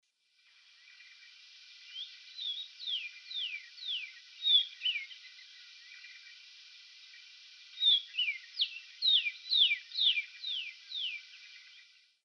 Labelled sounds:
Vermilion Cardinal (Cardinalis phoeniceus)
- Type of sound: song
- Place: Aprox 20 km al W de la ciudad de Riohacha, Municipio Riohacha, La Guajira, Colombia
- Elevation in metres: 20
- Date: 2000-11-01